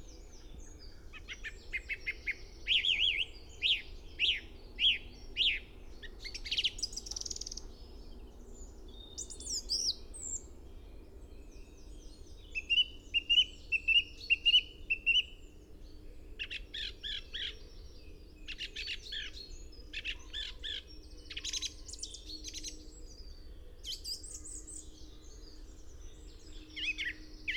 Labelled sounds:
Song Thrush (Turdus philomelos)
- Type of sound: song